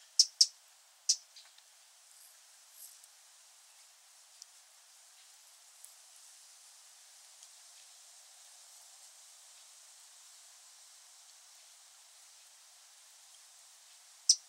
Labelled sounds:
Eurasian Wren (Troglodytes troglodytes)